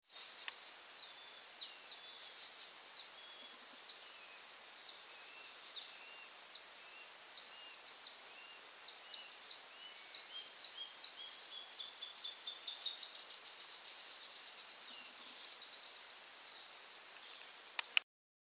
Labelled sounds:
Crescent-chested Puffbird (Malacoptila striata)
- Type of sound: song
- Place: Belo Oriente, Minas Gerais, Brazil
- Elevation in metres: 260
- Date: 2014-03-28 11:00